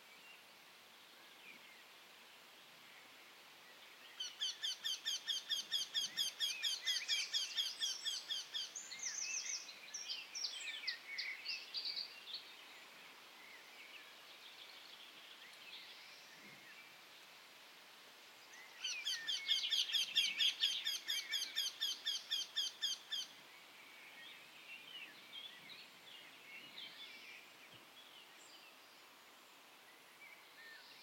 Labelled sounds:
Eurasian Wryneck (Jynx torquilla)
- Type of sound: song